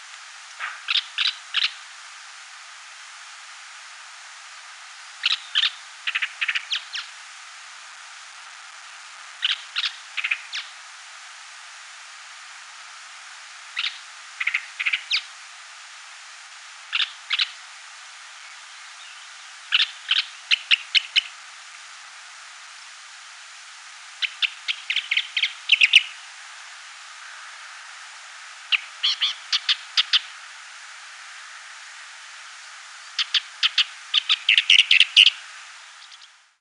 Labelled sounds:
Brown-backed Mockingbird (Mimus dorsalis)
- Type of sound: song